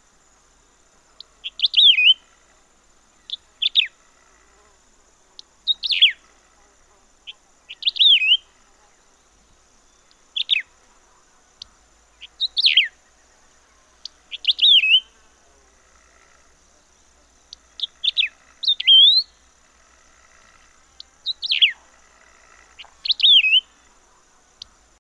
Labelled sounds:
Wedge-tailed Grass Finch (Emberizoides herbicola)
- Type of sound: song